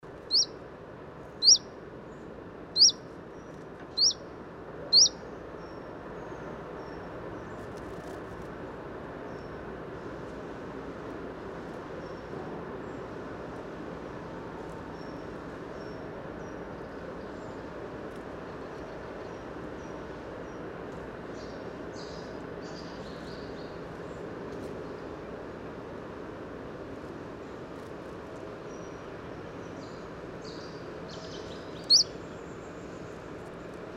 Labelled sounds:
Common Chiffchaff (Phylloscopus collybita)
- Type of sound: call
- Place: Esparreguera, riu Llobregat, Catalonia, Spain
- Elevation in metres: 70
- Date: 2017-09-23 09:00